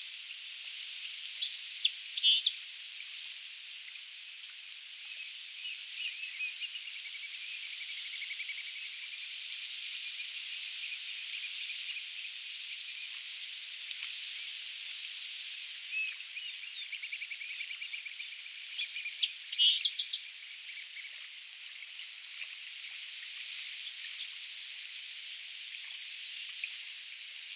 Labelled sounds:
Song Sparrow (Melospiza melodia)
- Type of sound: song